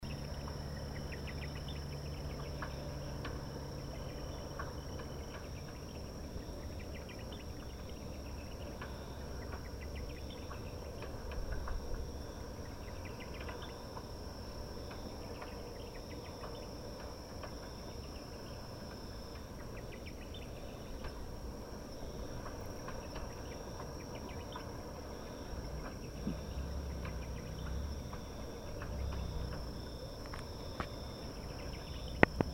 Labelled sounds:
Buff-collared Nightjar (Antrostomus ridgwayi)
- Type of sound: song
- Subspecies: troglodytes
- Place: San Buenaventura / El Sauce, Honduras
- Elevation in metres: 1300
- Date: 2015-08-20 18:30